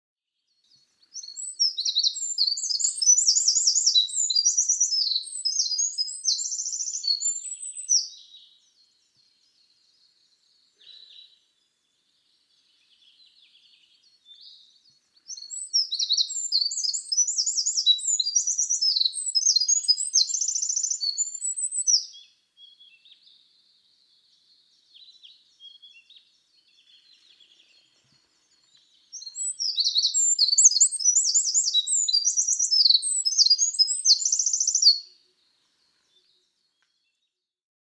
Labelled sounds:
Eurasian Wren (Troglodytes troglodytes)